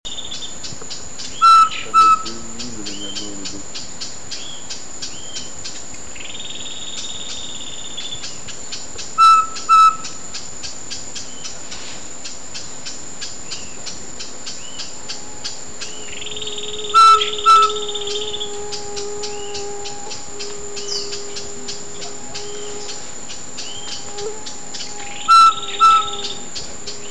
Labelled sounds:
East Brazilian Pygmy Owl (Glaucidium minutissimum)
- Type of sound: song
- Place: Itacaré, Bahia, Brazil
- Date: 2008-02-08